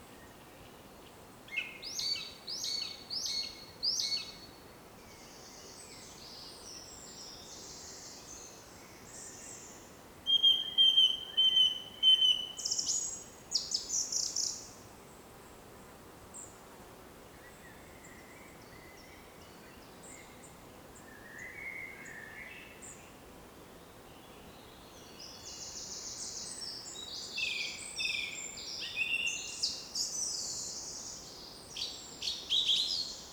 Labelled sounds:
Song Thrush (Turdus philomelos)
- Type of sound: song